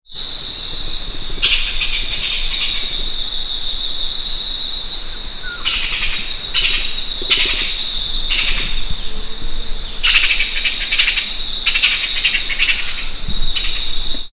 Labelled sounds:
Bay Woodpecker (Blythipicus pyrrhotis)
- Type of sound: song
- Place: Nine Mile south transect, Alaungdaw Kathapa National Park, Myanmar
- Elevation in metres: 550
- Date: 2006-09-17 06:45
- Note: Two indiviudals chasing each other